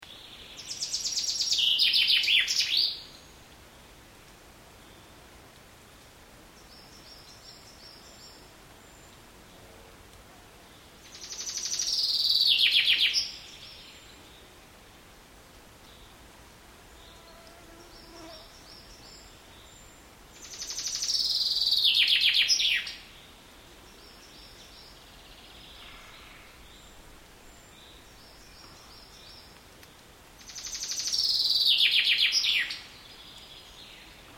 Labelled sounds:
Common Chaffinch (Fringilla coelebs)
- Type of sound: song
- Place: Sopron, Sopron–Fertődi, Gyõr-Moson-Sopron, Hungary
- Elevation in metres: 440
- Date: 2013-05-08 15:00